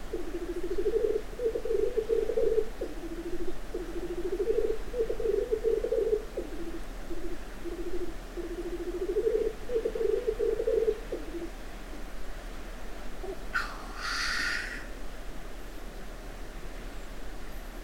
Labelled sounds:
Black Grouse (Lyrurus tetrix)